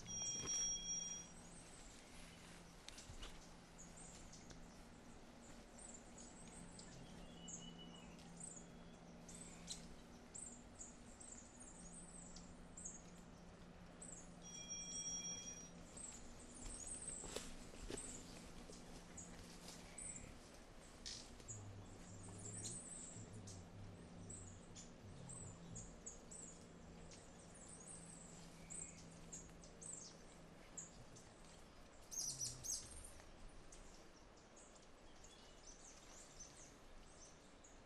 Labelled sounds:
White-eared Solitaire (Entomodestes leucotis)
- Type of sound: song